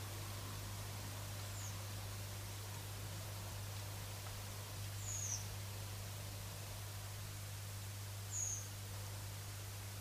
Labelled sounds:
Redwing (Turdus iliacus)
- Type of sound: nocturnal flight call
- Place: Pléhédel, Côtes-d'Armor, Bretagne, France
- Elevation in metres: 90
- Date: 2020-10-11 11:30
- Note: First contact this year